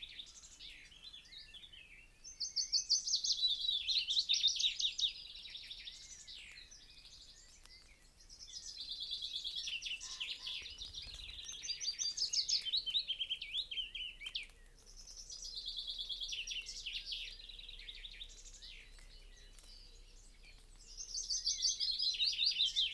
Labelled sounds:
Common Chaffinch (Fringilla coelebs)
- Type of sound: song